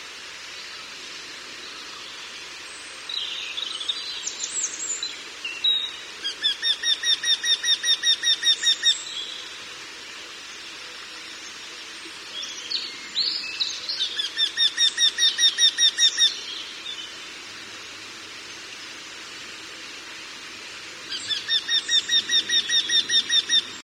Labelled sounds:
Eurasian Wryneck (Jynx torquilla)
- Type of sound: song